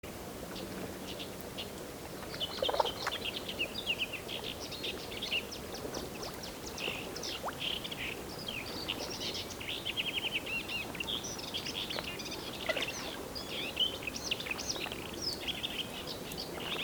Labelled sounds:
Paddyfield Warbler (Acrocephalus agricola)
- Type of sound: song
- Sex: male
- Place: Kozlovskiy rayon, Chuvashia, Russian Federation
- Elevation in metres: 50
- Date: 2015-07-23 05:00